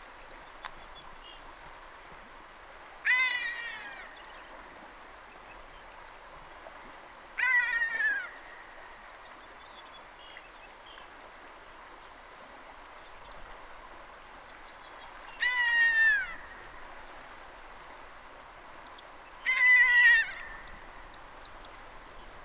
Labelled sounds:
Long-legged Buzzard (Buteo rufinus)
- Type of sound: alarm call